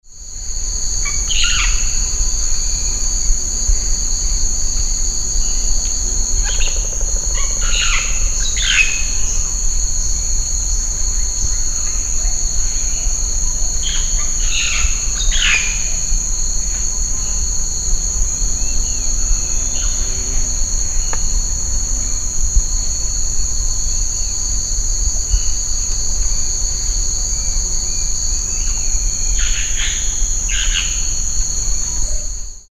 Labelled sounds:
Short-tailed Parrot (Graydidascalus brachyurus)
- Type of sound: call
- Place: Explornapo Lodge, Napo River, Loreto, Peru
- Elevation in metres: 100
- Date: 2008-12-30 6:40